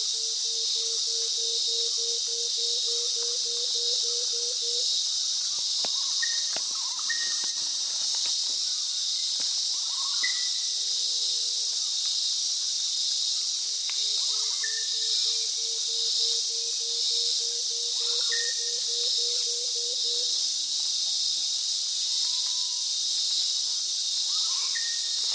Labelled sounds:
Stephan's Emerald Dove (Chalcophaps stephani)
- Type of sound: call